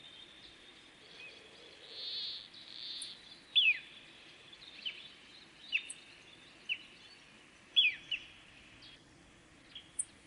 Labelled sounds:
White-tipped Plantcutter (Phytotoma rutila)
- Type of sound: song
- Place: La Majadita, Valle Fértil, San Juan, Argentina
- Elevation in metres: 1100
- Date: 1999-11-16 07:00